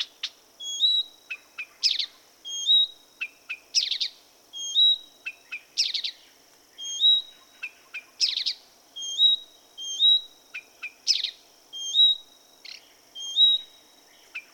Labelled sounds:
Blyth's Reed Warbler (Acrocephalus dumetorum)